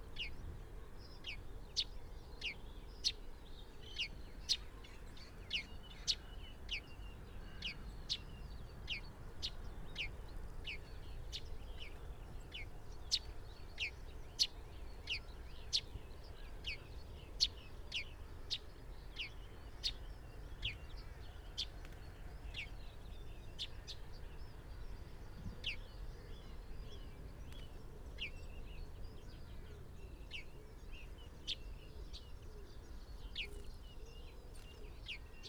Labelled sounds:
Eurasian Tree Sparrow (Passer montanus)
- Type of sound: call